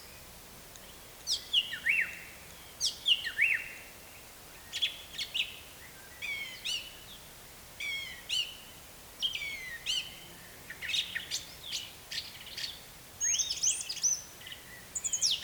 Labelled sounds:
Song Thrush (Turdus philomelos)
- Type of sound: song